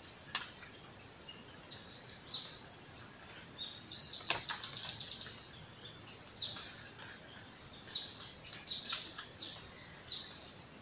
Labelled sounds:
Dot-winged Antwren (Microrhopias quixensis)
- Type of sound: song